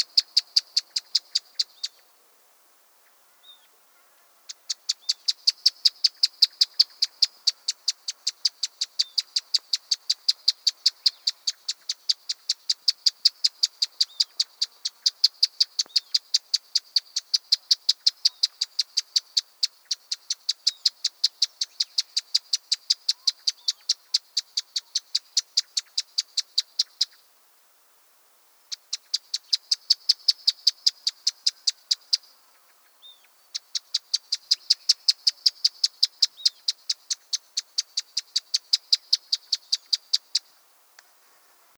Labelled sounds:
Bolivian Earthcreeper (Tarphonomus harterti)
- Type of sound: song?